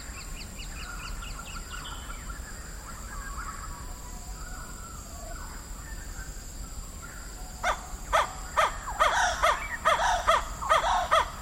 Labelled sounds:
Spangled Kookaburra (Dacelo tyro)